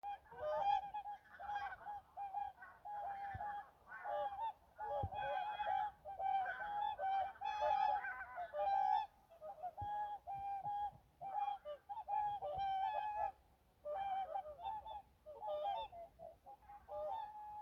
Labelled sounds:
Whooper Swan (Cygnus cygnus)
- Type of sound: call
- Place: Holzendorf See (near Nordwestuckermark), Brandenburg, Germany
- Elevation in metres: 50
- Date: 2022-11-24 08:30